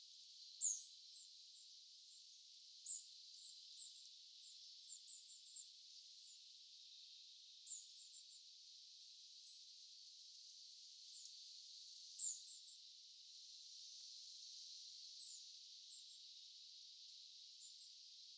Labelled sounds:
Olive-backed Pipit (Anthus hodgsoni)
- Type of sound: call
- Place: Attard, Malta
- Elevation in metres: 100
- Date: 2020-03-11 17:00